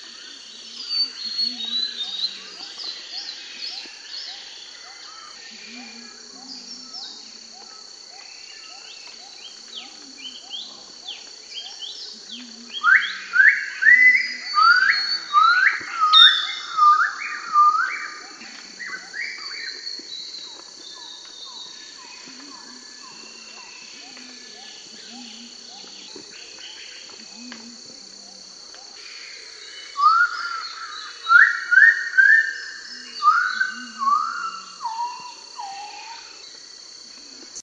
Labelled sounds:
Pale-billed Sicklebill (Drepanornis bruijnii)
- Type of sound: song